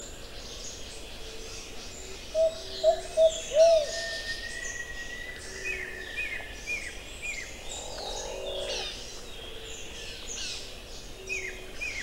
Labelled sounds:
Short-billed Pigeon (Patagioenas nigrirostris)
- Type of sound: song
- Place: Bonampak, Chiapas, Mexico
- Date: 2003-04-11 06:30
- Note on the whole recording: ID certainty 100%. (Archiv. tape 165 side B track 35 seq. B)